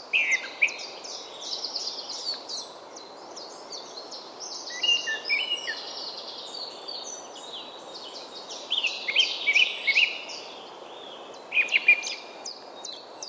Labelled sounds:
Song Thrush (Turdus philomelos)
- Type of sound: song